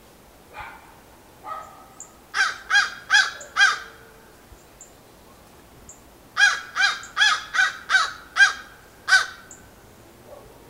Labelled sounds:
American Crow (Corvus brachyrhynchos)
- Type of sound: call